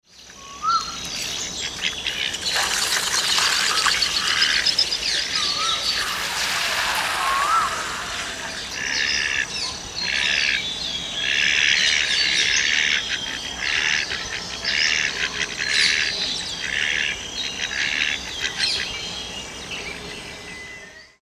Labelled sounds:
Indian Spot-billed Duck (Anas poecilorhyncha)